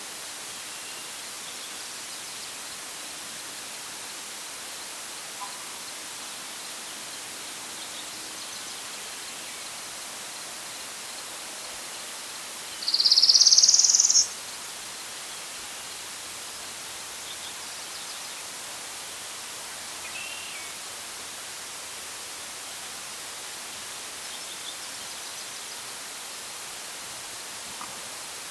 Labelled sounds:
Northern Parula (Setophaga americana)
- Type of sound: song
- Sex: male
- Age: adult
- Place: COSA, Bishop, Inyo County, California, United States
- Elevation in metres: 1300
- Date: 2022-05-23 07:00
- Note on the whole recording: Audio-Technica ATR 6550 Tascam DR-05 Audacity